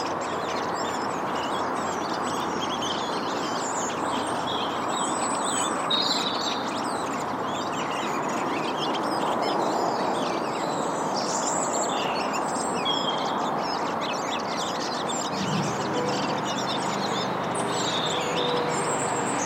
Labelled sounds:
Redwing (Turdus iliacus)
- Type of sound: song, subsong
- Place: Bradford District (near Riddlesden), West Yorkshire, England, United Kingdom
- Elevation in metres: 100
- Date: 2015-03-14 09:36
- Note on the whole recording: Recording of two Redwing at top of a Beech Tree singing to themselves. European Robin and Song Thrush are in the background